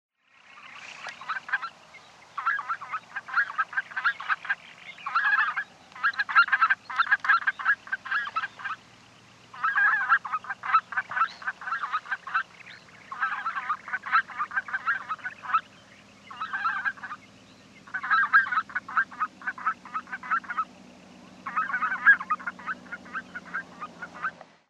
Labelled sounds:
Greater White-fronted Goose (Anser albifrons)
- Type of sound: call
- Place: Barrow, North Slope, Alaska, United States
- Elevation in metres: 0
- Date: 2016-06-11 18:00